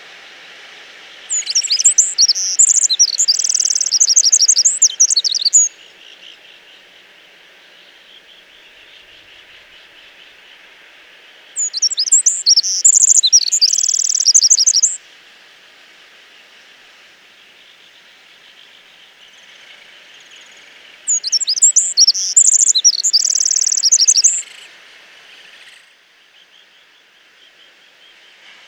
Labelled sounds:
Pacific Wren (Troglodytes pacificus)
- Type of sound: song